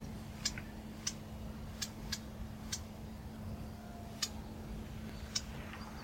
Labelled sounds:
Moustached Warbler (Acrocephalus melanopogon)
- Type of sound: call
- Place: Noida, Gautam Buddh Nagar, Uttar Pradesh, India
- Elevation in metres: 200
- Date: 2015-12-07 09:30